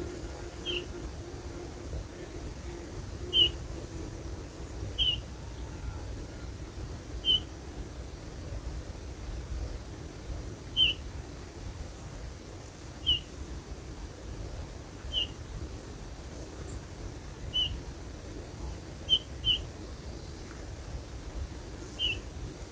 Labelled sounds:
Eurasian Bullfinch (Pyrrhula pyrrhula)
- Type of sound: call